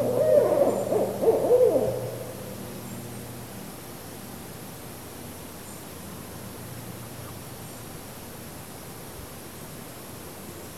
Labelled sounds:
Barred Owl (Strix varia)
- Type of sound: call